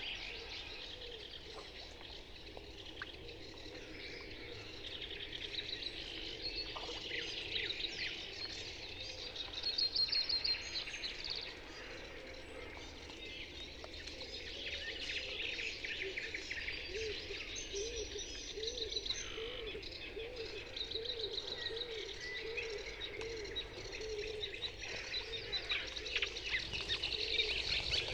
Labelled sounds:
Eurasian Reed Warbler (Acrocephalus scirpaceus)
- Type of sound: song